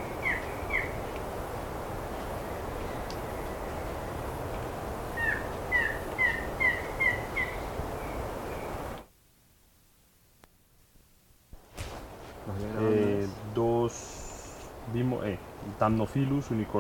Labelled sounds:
Uniform Antshrike (Thamnophilus unicolor)